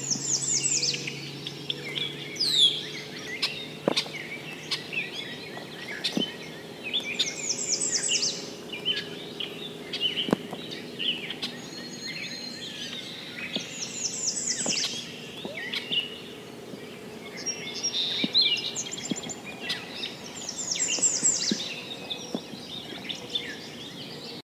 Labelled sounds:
American Redstart (Setophaga ruticilla)
- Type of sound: song